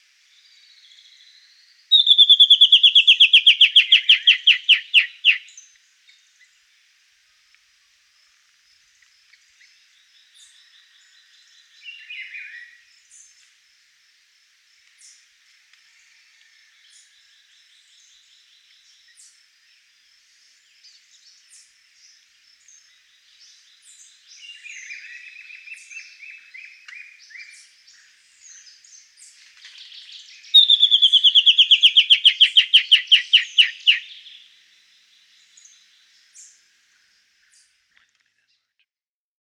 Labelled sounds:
White-bellied Antbird (Myrmeciza longipes)
- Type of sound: song